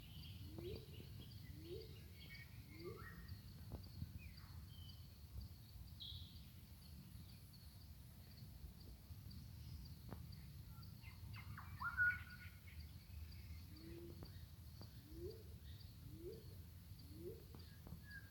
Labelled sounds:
Superb Fruit Dove (Ptilinopus superbus)
- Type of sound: call
- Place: Black Mountain Road, Kuranda, Australia
- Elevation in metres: 340
- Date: 2019-12-31 06:03